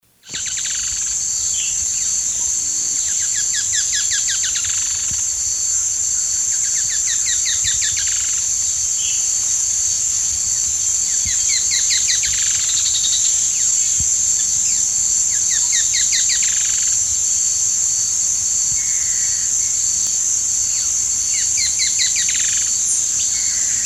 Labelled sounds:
Parker's Spinetail (Cranioleuca vulpecula)
- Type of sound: song
- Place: Orellana: river island at Añangu, Ecuador
- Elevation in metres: 220
- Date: 1994-12-30